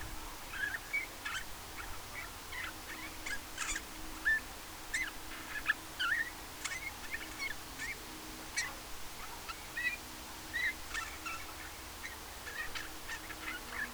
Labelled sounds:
Eurasian Bullfinch (Pyrrhula pyrrhula)